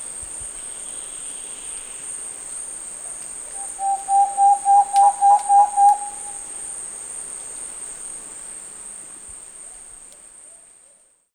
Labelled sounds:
Thrush-like Antpitta (Myrmothera campanisona)
- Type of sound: song